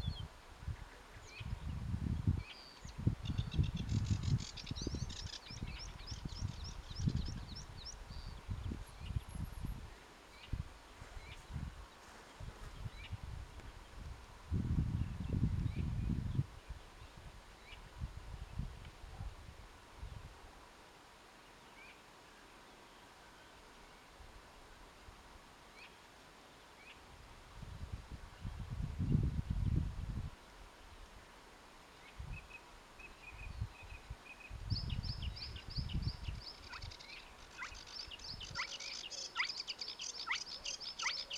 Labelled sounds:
Bluethroat (Luscinia svecica)
- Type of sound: song